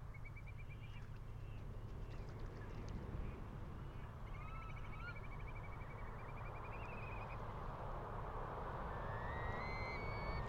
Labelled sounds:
Eurasian Whimbrel (Numenius phaeopus)
- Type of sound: call